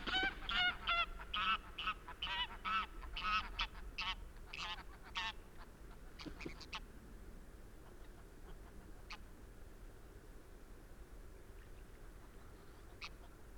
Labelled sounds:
Greylag Goose (Anser anser)